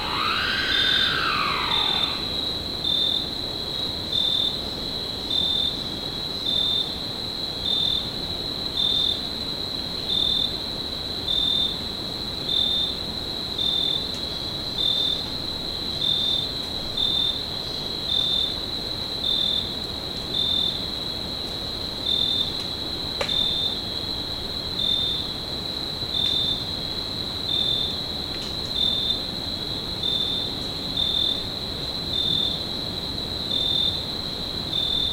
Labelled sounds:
Wattled Guan (Aburria aburri)
- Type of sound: song